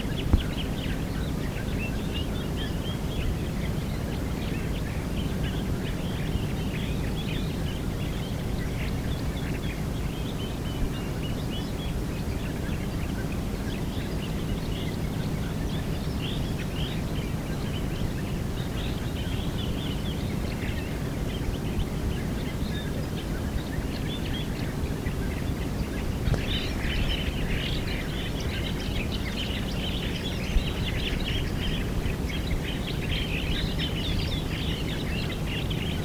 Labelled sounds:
Parrot Crossbill (Loxia pytyopsittacus)
- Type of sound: song